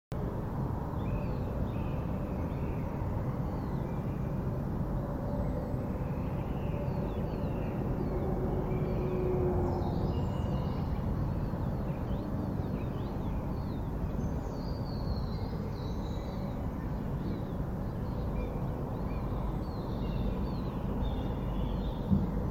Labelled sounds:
Eurasian Siskin (Spinus spinus)
- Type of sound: call
- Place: Region Hannover (near Uetze), Niedersachsen, Germany
- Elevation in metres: 50
- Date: 2021-02-23 07:30